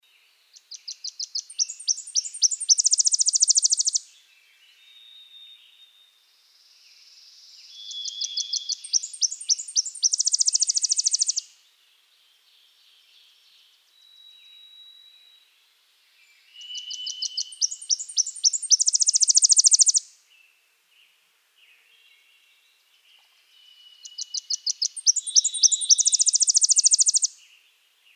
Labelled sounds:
Tennessee Warbler (Leiothlypis peregrina)
- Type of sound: song
- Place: Beaver Lake Recreation Site, Liard Highway Km 10, British Columbia, Canada
- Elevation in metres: 550
- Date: 2014-06-15 04:00